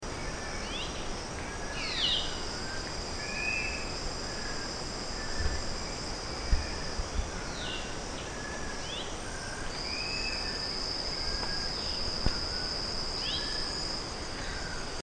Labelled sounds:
Band-tailed Manakin (Pipra fasciicauda)
- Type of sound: song
- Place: Pacajá, Pacajá, Pará, Brazil
- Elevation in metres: 110
- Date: 2015-01-28 08:00